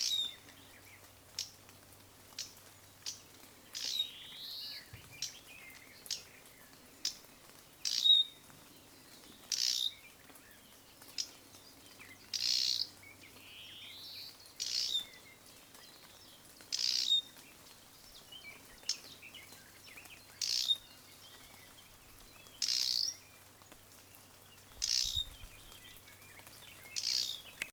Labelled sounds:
Blyth's Reed Warbler (Acrocephalus dumetorum)
- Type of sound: alarm call